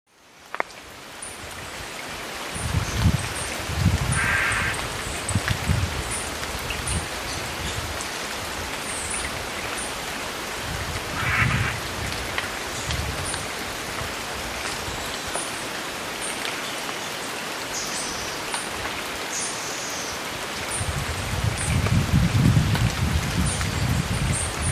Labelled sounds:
Yellow-billed Cacique (Amblycercus holosericeus)
- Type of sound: call, song
- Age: adult
- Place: El Triunfo (near Banos), Baños Canton, Tungurahua, Ecuador
- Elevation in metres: 3100
- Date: 2023-12-28 14:00
- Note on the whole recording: Two birds, each on one side of the path. One calling to the other and then whistling